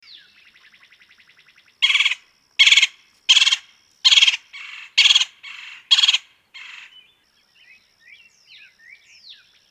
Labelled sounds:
Golden-fronted Woodpecker (Melanerpes aurifrons)
- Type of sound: call
- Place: Rio Grande Village, Big Bend National Park, Brewster Co., Texas, United States
- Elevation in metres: 550
- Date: 2013-04-15 08:00
- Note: natural vocalizations; 'rolling' calls from a pair of birds (with the male on focus) high up in dense cottonwoods in a riparian area surrounded by desert shrubland